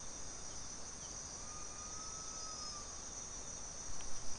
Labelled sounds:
Fraser's Eagle-Owl (Bubo poensis)
- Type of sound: call
- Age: adult
- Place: Sembe ETIC office, Congo (Brazzaville)
- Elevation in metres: 480
- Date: 2023-09-16 18:30
- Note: No editing, only volume increase. It was calling from primary forest next to the road. When I went back after dark it was still calling from the same spot. A couple of months later I heard the same sound and saw the bird, a Frasers Eagle Owl, so most likely the same bird